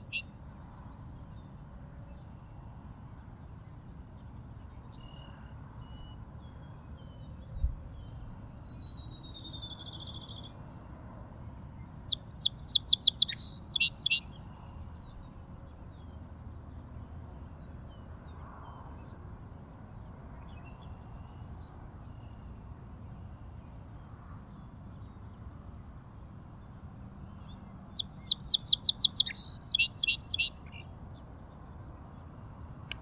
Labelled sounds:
Song Sparrow (Melospiza melodia)
- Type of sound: song